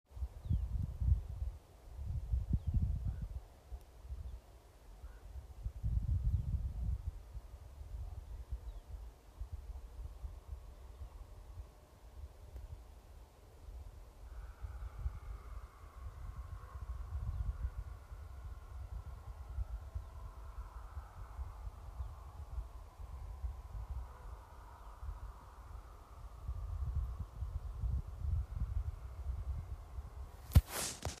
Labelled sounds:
Snow Bunting (Plectrophenax nivalis)
- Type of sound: flight call
- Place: Uničov, Olomouc District, Olomouc Region, Czech Republic
- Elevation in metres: 240
- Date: 2021-12-07 07:30